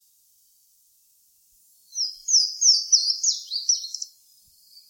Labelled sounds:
Louisiana Waterthrush (Parkesia motacilla)
- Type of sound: song
- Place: Beaver Brook, Keene, NH, United States
- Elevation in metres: 46
- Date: 2012-04-20 7:30